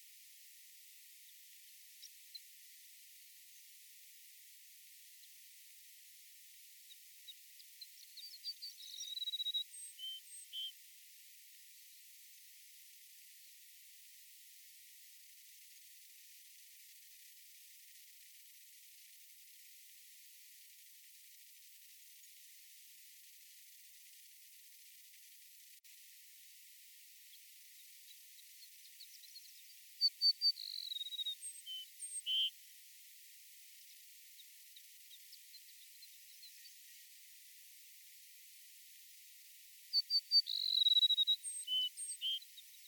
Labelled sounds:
Cassin's Sparrow (Peucaea cassinii)
- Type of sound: song